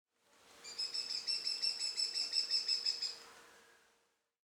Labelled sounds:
Lesser Spotted Woodpecker (Dryobates minor)
- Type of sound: call
- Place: L'âne qui vole (near Cordes-sur-Ciel), Tarn, Occitanie, France
- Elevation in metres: 180
- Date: 2023-09-24 15:15